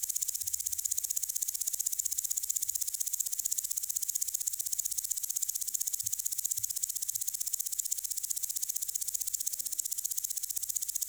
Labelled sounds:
Common Green Grasshopper (Omocestus viridulus)
- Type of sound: courtship song